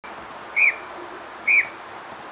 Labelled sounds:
Swainson's Flycatcher (Myiarchus swainsoni)
- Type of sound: song
- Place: Parque Estadual Altamiro de Moura Pacheco, Goianápolis, Goiás, Brazil
- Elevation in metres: 800
- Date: 2017-07-08 10:30